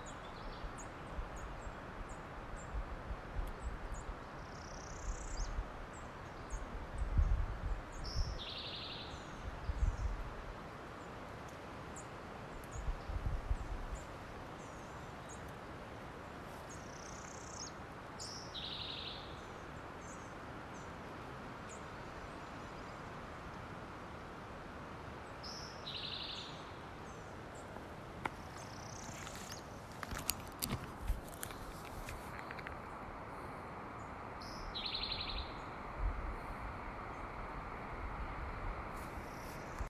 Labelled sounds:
Eastern Towhee (Pipilo erythrophthalmus)
- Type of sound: song